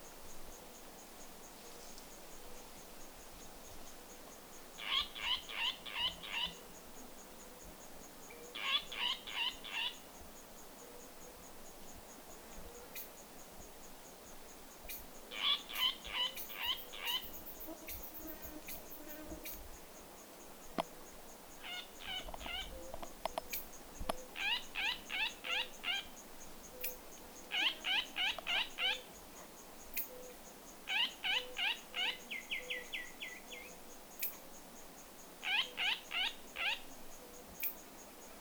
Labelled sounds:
Pale-bellied Tyrant-Manakin (Neopelma pallescens)
- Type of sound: song